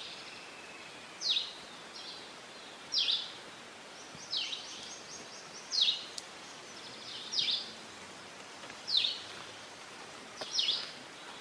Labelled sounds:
Chivi Vireo (Vireo chivi)
- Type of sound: song